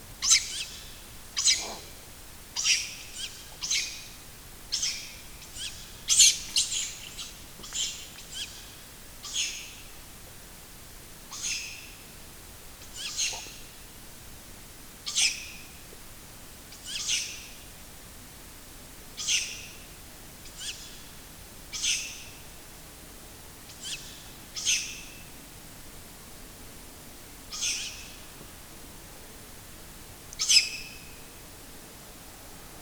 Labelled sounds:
Ural Owl (Strix uralensis)